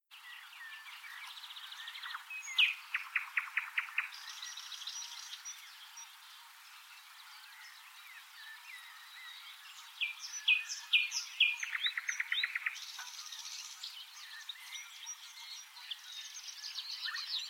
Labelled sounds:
Thrush Nightingale (Luscinia luscinia)
- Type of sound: song
- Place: Werkendam, Werkendam, Noord-Brabant, Netherlands
- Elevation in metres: 0
- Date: 2013-05-19 20:01
- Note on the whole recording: Please note. From 1:06.0 louder